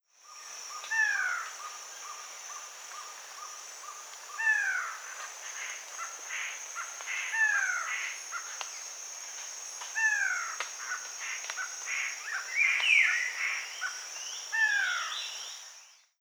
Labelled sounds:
Plain-winged Antshrike (Thamnophilus schistaceus)
- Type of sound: call
- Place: Cristalino Lodge, Alta Floresta, Mato Grosso, Brazil
- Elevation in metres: 240
- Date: 2012-03-18 06:30
- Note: Calls emitted near the presumed nest site, Rocky trail